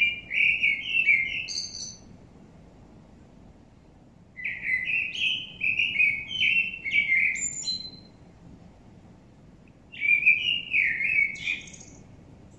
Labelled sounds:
Common Blackbird (Turdus merula)
- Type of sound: song